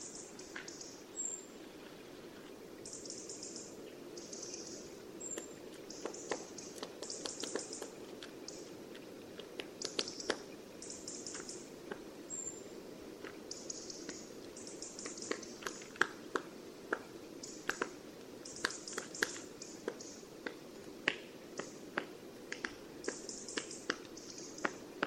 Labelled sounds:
Eurasian Three-toed Woodpecker (Picoides tridactylus)
- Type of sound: drumming